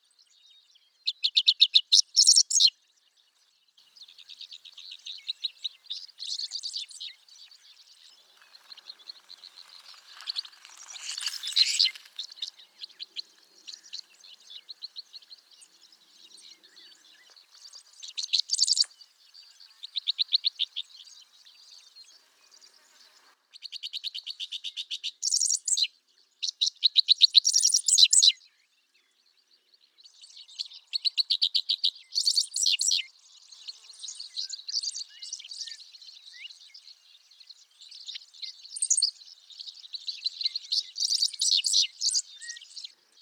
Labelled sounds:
Dickcissel (Spiza americana)
- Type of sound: call, song
- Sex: male
- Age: adult
- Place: Prairie State Park, MO, United States
- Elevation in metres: 260
- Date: 2023-05-08 18:40
- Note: first song perched; interval shortened, a song in flight; interval altered for vocalizations during a vigorous, chasing flight of two birds that dove into the grass; shortened at 0:17, a bird singing one song in flight; shortened again at 0:22, one singing in low, level flight, 1 m up, the last phrase on a new perch; interval shortened at 0:30, another bird, two songs, the first started in level, low flight, finished on a perch, from which the second song also came